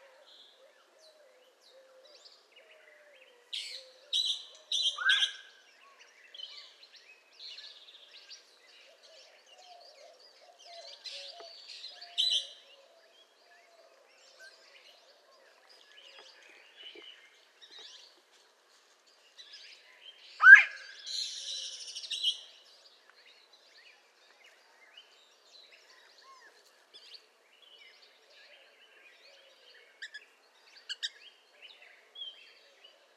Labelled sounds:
Elegant Quail (Callipepla douglasii)